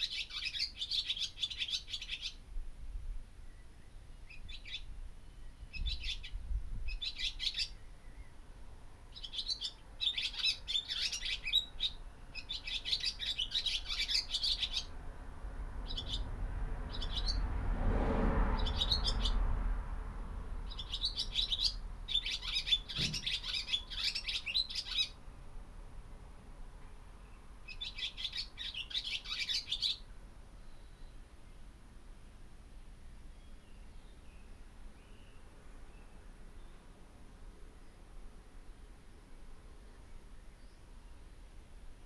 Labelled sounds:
Barn Swallow (Hirundo rustica)